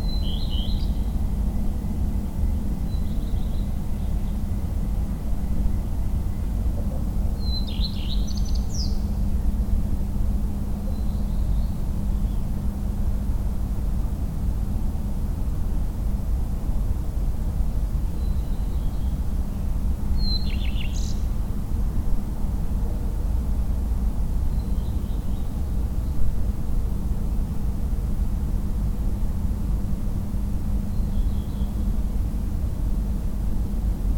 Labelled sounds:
Common Redstart (Phoenicurus phoenicurus)
- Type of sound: song